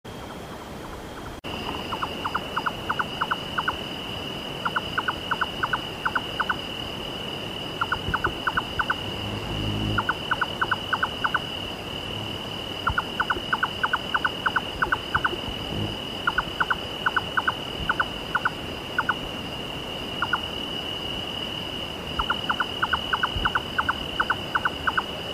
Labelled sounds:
Red-necked Nightjar (Caprimulgus ruficollis)
- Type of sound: song
- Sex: male
- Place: dehesa tornero, coria del río, sevilla, andalucía, Spain
- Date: 2015-06-24